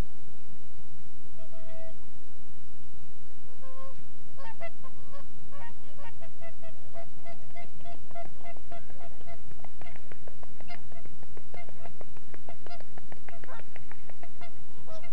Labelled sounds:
Whooper Swan (Cygnus cygnus)
- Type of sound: nocturnal flight call